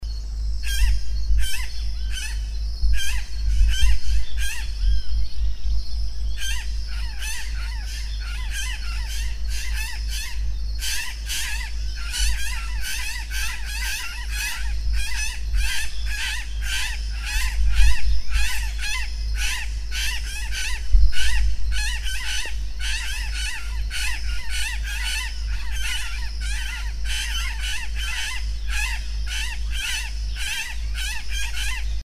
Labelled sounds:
Azure Jay (Cyanocorax caeruleus)
- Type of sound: call
- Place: Sítio do Cervo, Miracatú-SP, Brazil
- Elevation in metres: 50
- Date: 2008-11-25 07:30
- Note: Group calling from mid-storey after flying across São Laurenço river from tall trees where often spotted